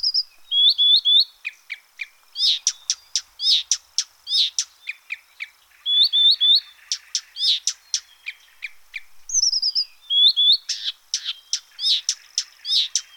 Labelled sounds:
Blyth's Reed Warbler (Acrocephalus dumetorum)